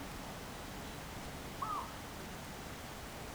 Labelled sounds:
Eurasian Bittern (Botaurus stellaris)
- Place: Arrondissement de Mulhouse (near Hagenthal-le-Haut), Haut-Rhin, Grand Est, France
- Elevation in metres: 380
- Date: 2024-03-23 19:51